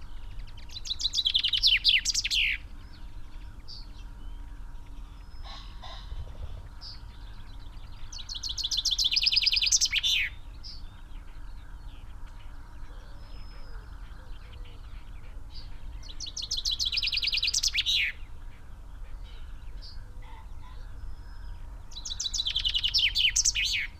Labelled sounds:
Common Chaffinch (Fringilla coelebs)
- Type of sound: song